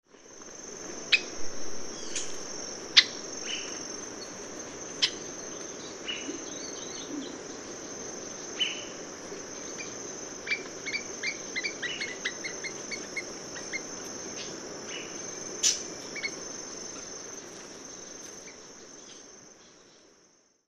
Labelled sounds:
Kadavu Fantail (Rhipidura personata)
- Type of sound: call
- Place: Vunisea - Namara Road, Kadavu, Fiji
- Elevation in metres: 100
- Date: 2012-06-28 15:22
- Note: Callsof a bird foraging in low strata on edge of secondary forest. Recording Equipment: Telinga Pro 7 Stereo Dat Mic, Sound Devices 702